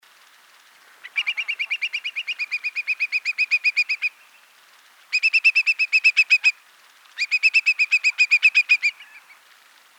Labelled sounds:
Hudsonian Whimbrel (Numenius hudsonicus)
- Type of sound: flight call
- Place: Puerto Montt city, Llanquihue, Los Lagos, Chile
- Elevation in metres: 2
- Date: 2020-02-24 20:50
- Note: DCB 797-8